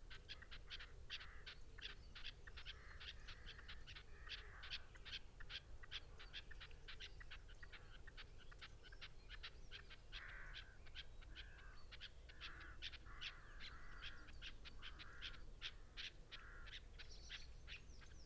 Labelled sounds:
Red-legged Partridge (Alectoris rufa)
- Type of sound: call